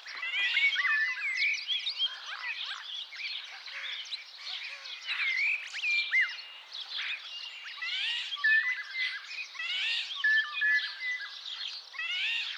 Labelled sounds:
Common Starling (Sturnus vulgaris)